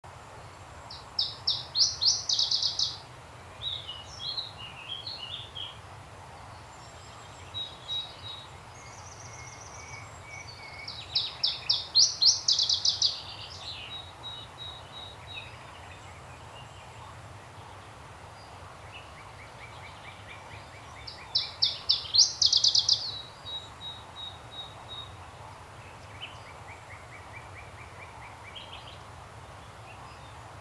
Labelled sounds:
Iberian Chiffchaff (Phylloscopus ibericus)
- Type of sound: song
- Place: Canedo, Ribeira de Pena, Vila Real, Portugal
- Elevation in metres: 440
- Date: 2018-05-16 09:00